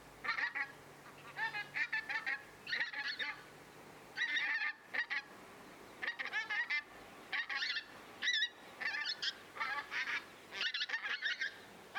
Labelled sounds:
Pink-footed Goose (Anser brachyrhynchus)